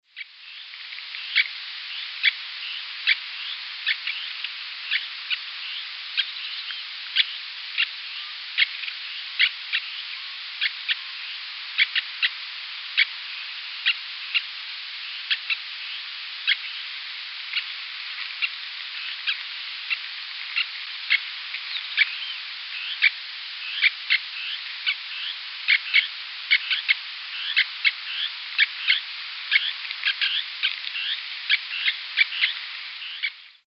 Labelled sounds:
Crag Chilia (Ochetorhynchus melanurus)
- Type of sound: song
- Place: San Francisco-Bronces, Region Metropolitana, Chile
- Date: 2006-09-23